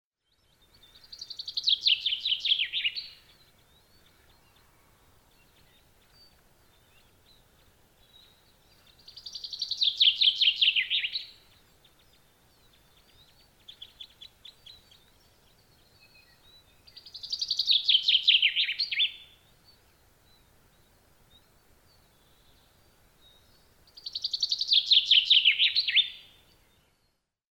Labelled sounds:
Common Chaffinch (Fringilla coelebs)
- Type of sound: song
- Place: Vänge-Östfora, Uppland, Sweden
- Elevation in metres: 50
- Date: 2010-04-11